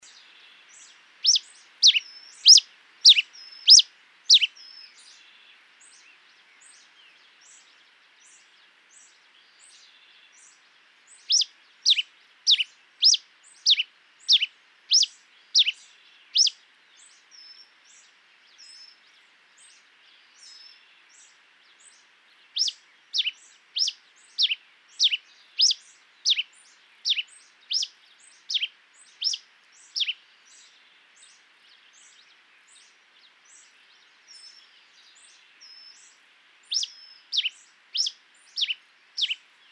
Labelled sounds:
Grey Pileated Finch (Coryphospingus pileatus)
- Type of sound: song
- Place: Palmeiras, Chapada Diamantina, Bahia., Brazil
- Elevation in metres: 750
- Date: 2004-03-28 05:43
- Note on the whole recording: caatinga woodland